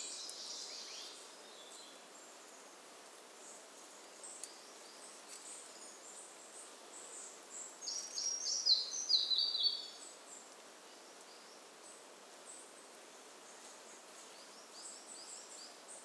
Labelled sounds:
Red-breasted Flycatcher (Ficedula parva)
- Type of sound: song